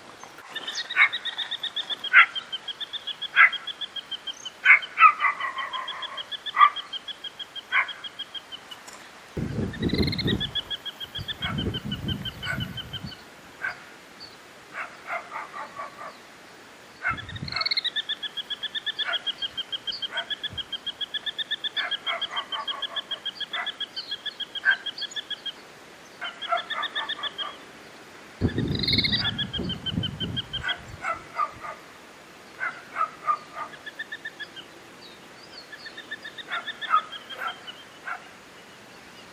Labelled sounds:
Common Miner (Geositta cunicularia)
- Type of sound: song
- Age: adult
- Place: Rio Grande, Rio Grande do Sul, Brazil
- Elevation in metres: 10
- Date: 2021-11-11 7:48